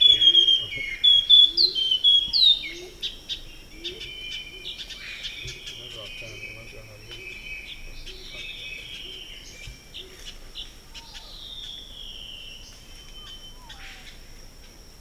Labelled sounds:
Yellow-bellied Gerygone (Gerygone chrysogaster)
- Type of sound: song